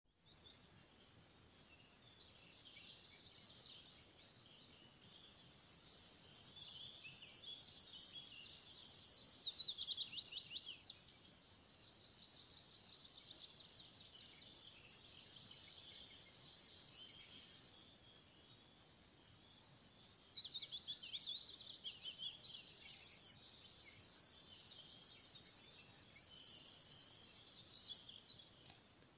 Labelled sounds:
River Warbler (Locustella fluviatilis)
- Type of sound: song
- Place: Marnewaard, Lauwersmeer, Groningen, Netherlands
- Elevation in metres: 0
- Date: 2017-05-24 09:00
- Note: Singing from dense willow scrub